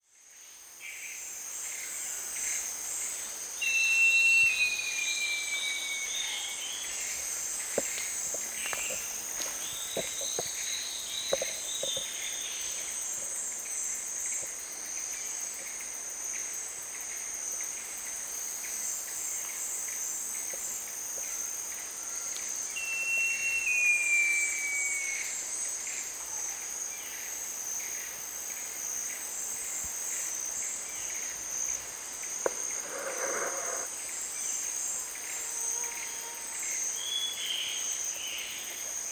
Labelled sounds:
Great Jacamar (Jacamerops aureus)
- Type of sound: call
- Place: Cirandeira Bela, Manacapuru, Amazonas, Brazil
- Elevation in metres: 20
- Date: 2019-04-01 10:30